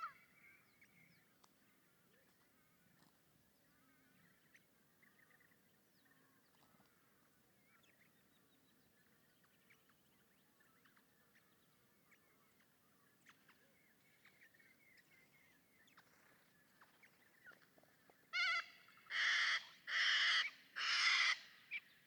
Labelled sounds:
Little Corella (Cacatua sanguinea)
- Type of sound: call